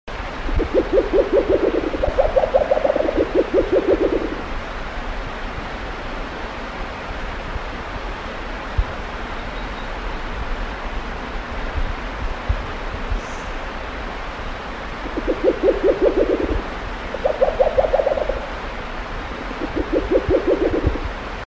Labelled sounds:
Band-bellied Owl (Pulsatrix melanota)
- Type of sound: song
- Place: Río Macuñucú, Amboró NP, Santa Cruz, Bolivia
- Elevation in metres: 400
- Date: 1996-09-29 5:20
- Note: Certainty: 99%. A pair